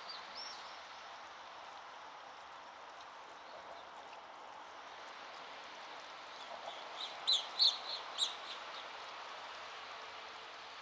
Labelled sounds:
Pallid Swift (Apus pallidus)